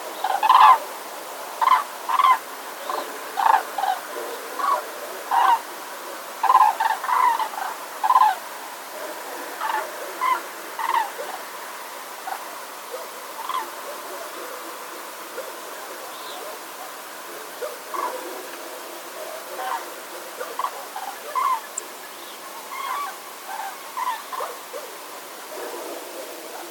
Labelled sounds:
Common Crane (Grus grus)
- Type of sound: nocturnal flight call